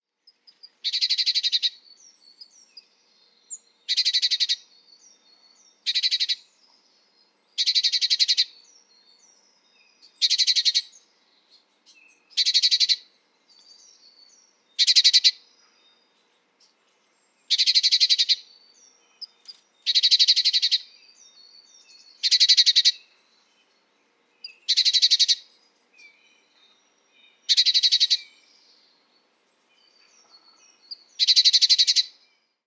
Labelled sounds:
Great Tit (Parus major)
- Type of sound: call
- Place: Baggböle, Umeå, Västerbottens län, Sweden
- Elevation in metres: 10
- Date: 2022-03-07 09:00